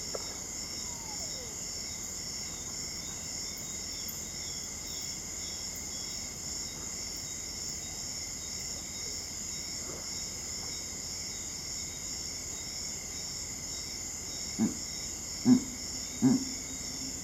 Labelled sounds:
Verreaux's Eagle-Owl (Bubo lacteus)
- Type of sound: call